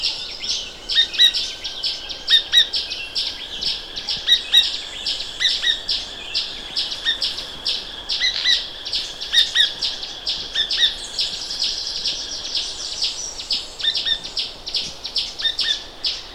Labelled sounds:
Rufous Spinetail (Synallaxis unirufa)
- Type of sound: song
- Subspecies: meridana
- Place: Guaramacal NP, Trujillo, Venezuela
- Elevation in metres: 1600
- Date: 1997-12-29 07:00
- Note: ID certainty 100%. (Archiv. tape 62 side B track 16 seq. A)